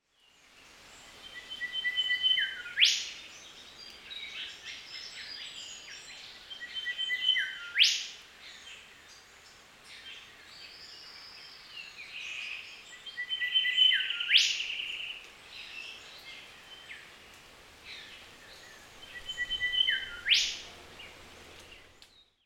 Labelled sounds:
Australian Golden Whistler (Pachycephala pectoralis)
- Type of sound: song
- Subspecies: pectoralis
- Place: Mount Hypipamee NP, Atherton Tableland Qld, Australia
- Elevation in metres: 1000
- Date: 2013-11-06 09:30